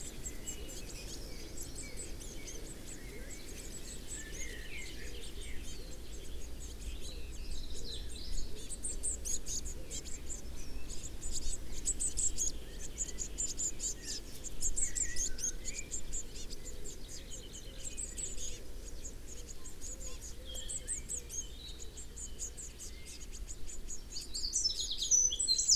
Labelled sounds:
Eurasian Blue Tit (Cyanistes caeruleus)
- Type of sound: call